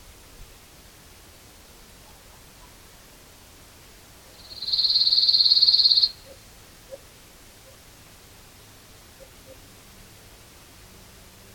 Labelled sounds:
Cirl Bunting (Emberiza cirlus)
- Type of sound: song